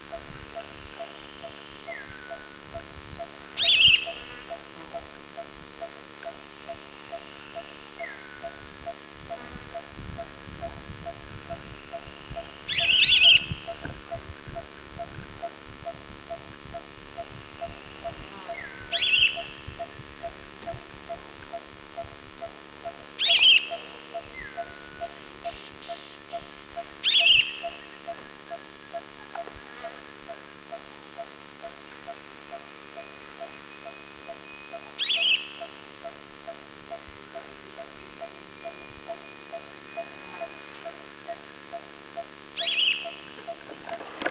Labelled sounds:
Large Cuckooshrike (Coracina macei)
- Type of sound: call
- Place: Tambon Huai Yae, Amphoe Nong Bua Rawe, Chang Wat Chaiyaphum, Thailand
- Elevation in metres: 340
- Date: 2021-03-25 14:00